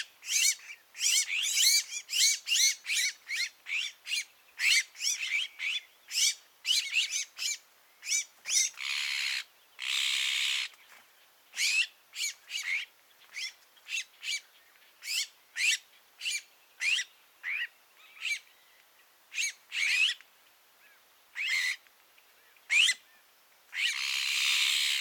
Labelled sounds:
Iberian Magpie (Cyanopica cooki)